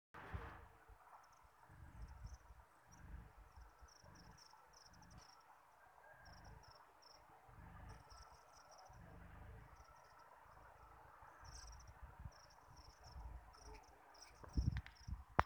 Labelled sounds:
African Palm Swift (Cypsiurus parvus)
- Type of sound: call
- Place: Arumeru, Arusha Region, Tanzania
- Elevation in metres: 1200
- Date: 2017-09-07 12:10
- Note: several birds calling near the nest when in flight